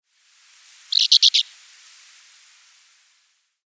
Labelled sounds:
Short-billed Miner (Geositta antarctica)
- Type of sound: song
- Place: Laguna Verde-Tierra del Fuego, XII Region, Chile
- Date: 2004-01-26